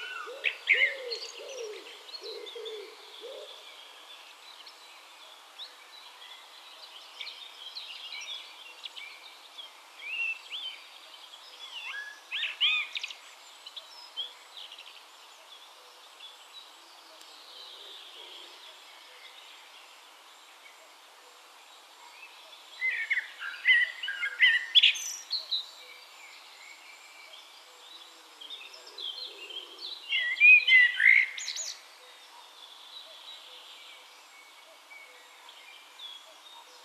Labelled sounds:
Common Blackbird (Turdus merula)
- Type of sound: song